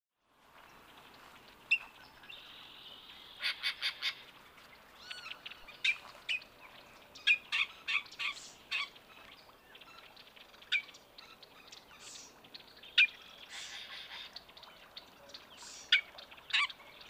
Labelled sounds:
Altamira Oriole (Icterus gularis)
- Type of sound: call, song
- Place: Salineno, Starr Co., TX, United States
- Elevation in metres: 60
- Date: 2017-12-16 07:58
- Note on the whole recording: along Rio Grande River